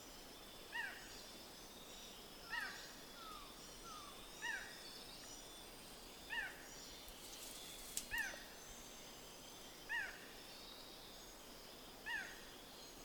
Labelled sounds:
Barred Forest Falcon (Micrastur ruficollis)
- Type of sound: call
- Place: TCU Research Station, Costa Rica
- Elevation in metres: 700
- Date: 2011-03-18 06:30
- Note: Possibly the same individual as XC92962, about 400m from that recording a day later